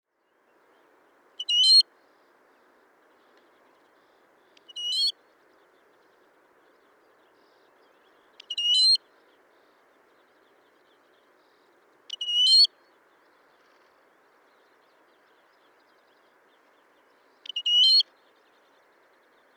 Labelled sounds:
American Golden Plover (Pluvialis dominica)
- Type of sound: alarm call
- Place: Nome, Nome Census Area, Alaska, United States
- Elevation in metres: 0
- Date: 2017-06-09 09:08